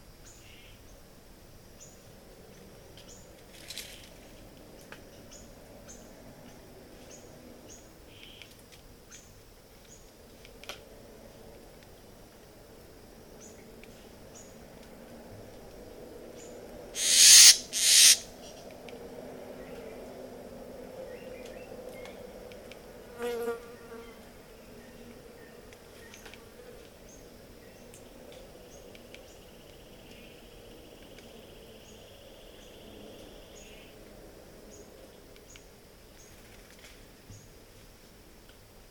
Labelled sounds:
Rufous-naped Bellbird (Aleadryas rufinucha)
- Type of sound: call